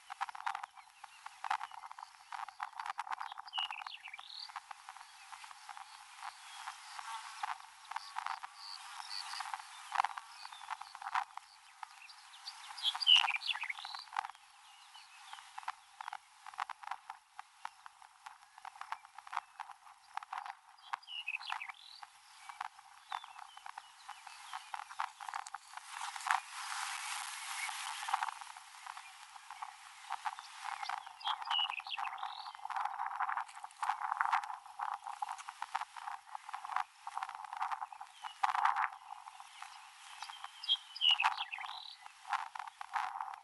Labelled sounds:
Black-headed Bunting (Emberiza melanocephala)
- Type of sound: song
- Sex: male
- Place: Momperone, Provincia di Alessandria, Piedmont, Italy
- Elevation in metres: 420
- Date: 2018-06-12 10:30